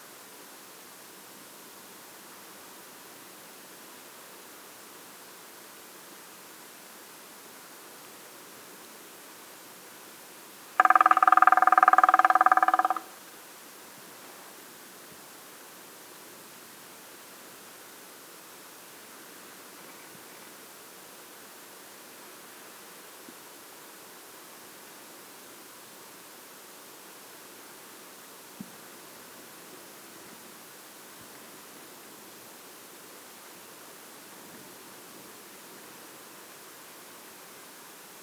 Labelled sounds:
Grey-headed Woodpecker (Picus canus)
- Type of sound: drumming